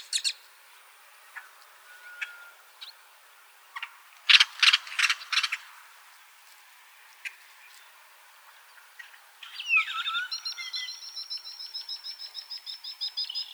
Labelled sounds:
Great-tailed Grackle (Quiscalus mexicanus)
- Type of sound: song